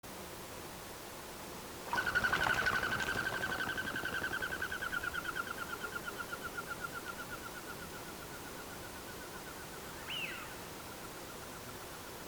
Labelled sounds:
Common Goldeneye (Bucephala clangula)
- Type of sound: wing noise in flight
- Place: Momskiy Natsional'nyy Ulus, Sakha Republic, Russian Federation
- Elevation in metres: 500
- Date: 2021-06-12 15:00